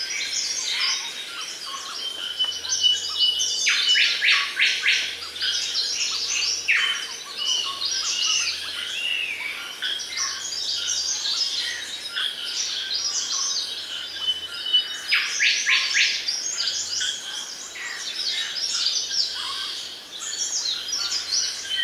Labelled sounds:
Hooded Whistler (Pachycephala implicata)
- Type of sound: song